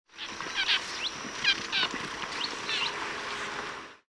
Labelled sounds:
Black-throated Munia (Lonchura kelaarti)